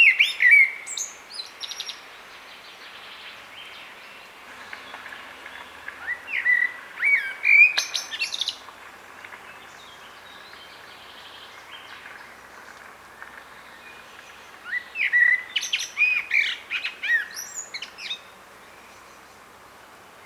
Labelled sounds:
Common Blackbird (Turdus merula)
- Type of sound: song